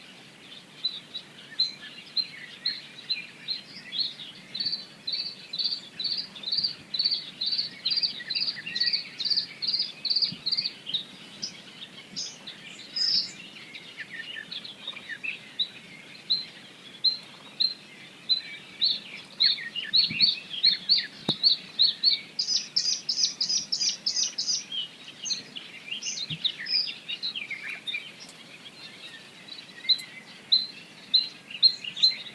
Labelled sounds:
Bluethroat (Luscinia svecica)
- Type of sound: song
- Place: Dahme-Spreewald (near Heidesee), Brandenburg, Germany
- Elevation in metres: 40
- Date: 2018-06-28 06:17